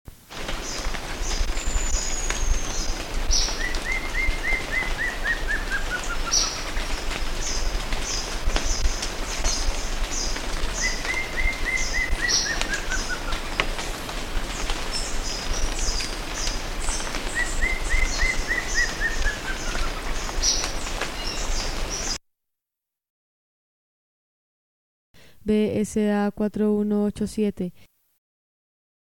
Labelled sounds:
White-streaked Antvireo (Dysithamnus leucostictus)
- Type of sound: song
- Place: Territorio Kofán, Cuenca alta de los ríos Rumiyaco y Ranchería-Maloca Taita Querubín, Colombia
- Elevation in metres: 800
- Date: 1998-01-09